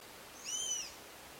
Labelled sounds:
Nutting's Flycatcher (Myiarchus nuttingi)
- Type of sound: song
- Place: La Borona, Nicaragua
- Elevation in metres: 200
- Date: 2016-06-01 10:00